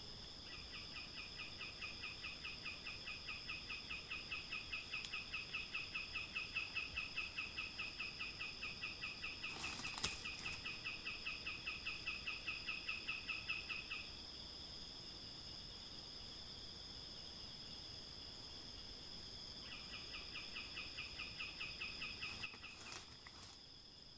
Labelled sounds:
Magdalena Tapaculo (Scytalopus rodriguezi)
- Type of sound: song